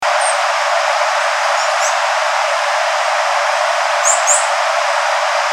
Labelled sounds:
Hooded Mountain Tanager (Buthraupis montana)
- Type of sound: call
- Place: Guango Lodge, Napo province, Ecuador
- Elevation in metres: 2700
- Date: 2014-07-10 09:30